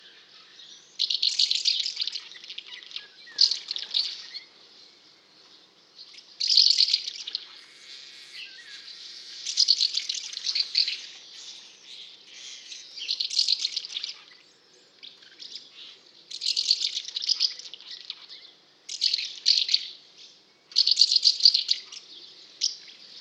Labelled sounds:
Common House Martin (Delichon urbicum)
- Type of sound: call
- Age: juvenile
- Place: Baix Camp (near Riudecols), Tarragona, Catalunya, Spain
- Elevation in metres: 320
- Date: 2020-07-19 06:30
- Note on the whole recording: A flock of juvenile House Martin landed on the roof of a nearby building